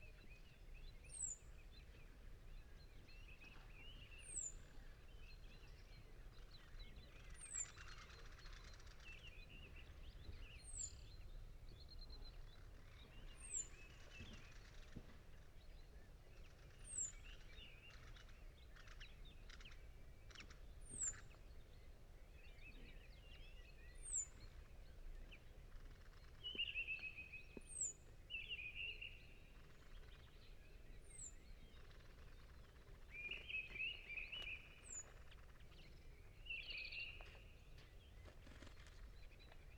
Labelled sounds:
Cirl Bunting (Emberiza cirlus)
- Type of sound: call, song
- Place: Tierras de Cantalejo y Santa María la Real de Nieva (near Martín Muñoz de las Posadas), Segovia, Castile and León, Spain
- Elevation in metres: 900
- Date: 2022-03-18 19:00